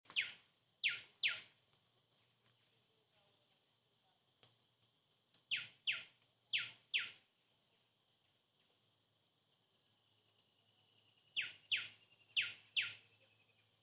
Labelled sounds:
Buff-breasted Wren (Cantorchilus leucotis)
- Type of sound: song
- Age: adult
- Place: ARIE Japiim Pentecoste, Cruzeiro do Sul, Acre, Brazil
- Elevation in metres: 190
- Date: 2020-12-12 10:21